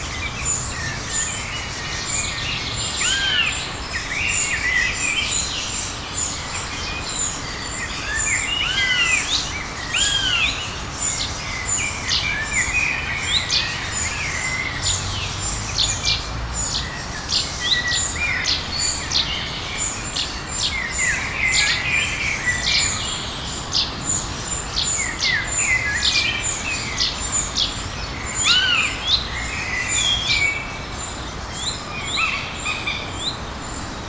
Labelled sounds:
Northern Goshawk (Accipiter gentilis)
- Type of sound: begging call
- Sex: female
- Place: Berlin, Germany
- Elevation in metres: 40
- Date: 2018-06-01 17:17